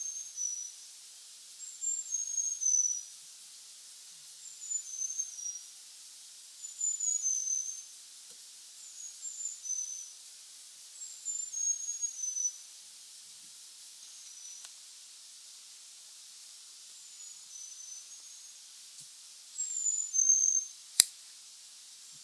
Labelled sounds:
Small Niltava (Niltava macgrigoriae)
- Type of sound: song